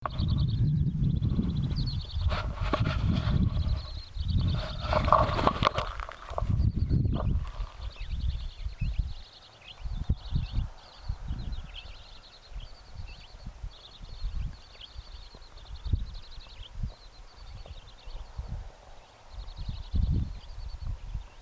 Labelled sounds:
Pink-billed Lark (Spizocorys conirostris)
- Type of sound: call, flight call
- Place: Grassland on Jagerfontein rd, near Tierpoort turnoff, BFN, Free State, South Africa
- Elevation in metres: 1400
- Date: 2019-04-28 10:00